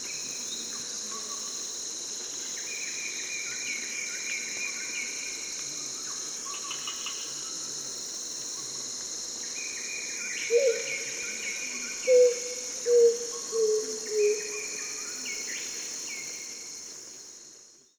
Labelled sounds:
Short-toed Coucal (Centropus rectunguis)
- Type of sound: song